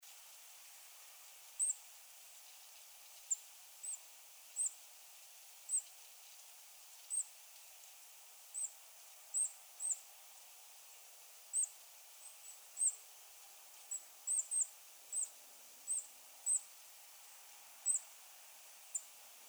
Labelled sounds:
Tufted Titmouse (Baeolophus bicolor)
- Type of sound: call
- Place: Lower Moreland (near Huntingdon Valley), Montgomery, Pennsylvania, United States
- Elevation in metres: 40
- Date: 2014-03-08 16:00